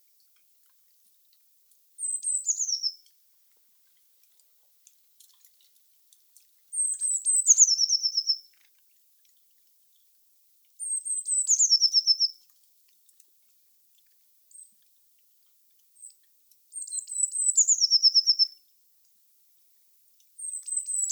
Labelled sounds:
Eurasian Blue Tit (Cyanistes caeruleus)